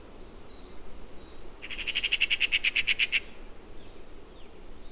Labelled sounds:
Eurasian Magpie (Pica pica)
- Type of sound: call
- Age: adult
- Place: Fécamp, Seine-Maritime, Normandie, France
- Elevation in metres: 20
- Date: 2020-06-07 07:10
- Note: Tascam DR05 - Dodotronic AOM5024L parabole. And the ocean in background